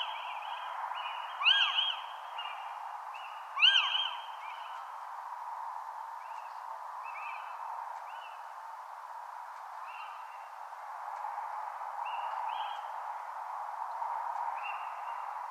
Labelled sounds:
Little Owl (Athene noctua)
- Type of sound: call